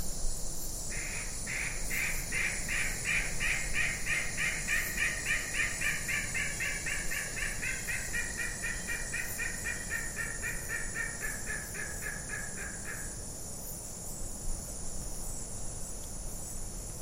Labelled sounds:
Red-necked Crake (Rallina tricolor)
- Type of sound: call
- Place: Near Desa Mira, East Morotai, Morotai Island, North Maluku, Indonesia
- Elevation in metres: 20
- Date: 2014-07-04 17:30
- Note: Same bird as XC194819, after playback of its own call. Bird not seen, identified by comparison with other xeno-canto recordings. Apparently the first record of Rallina tricolor for Morotai